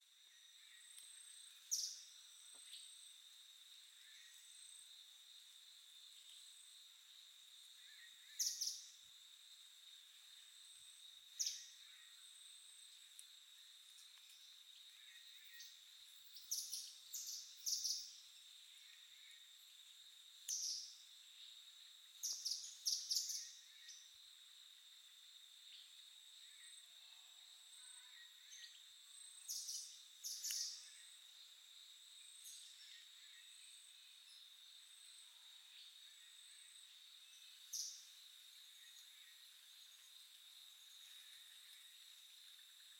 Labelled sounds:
Spotted Greenbul (Ixonotus guttatus)
- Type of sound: call
- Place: Forêt d'Ebogo, Nyong-et-So, Cameroon
- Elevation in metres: 650
- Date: 2015-10-18 12:30
- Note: Several birds calling while feeding in lower canopy. Same birds as in XC285585